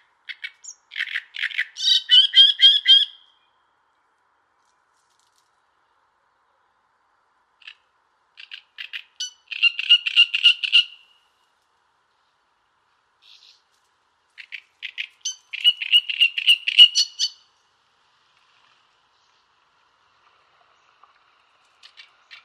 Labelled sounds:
Great Reed Warbler (Acrocephalus arundinaceus)
- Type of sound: song